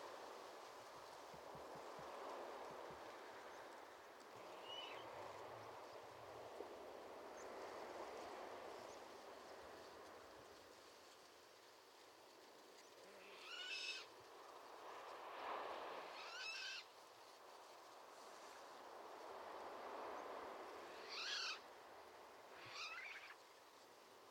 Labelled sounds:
Water Rail (Rallus aquaticus)
- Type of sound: call